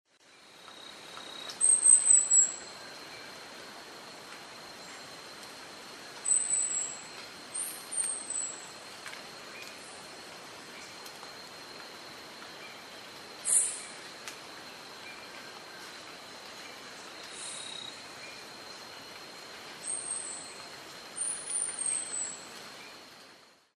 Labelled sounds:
Ecuadorian Piedtail (Phlogophilus hemileucurus)
- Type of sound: song
- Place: Bosque Protector Colonso, Tena, Napo, Ecuador
- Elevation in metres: 1100
- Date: 2011-12-13 07:00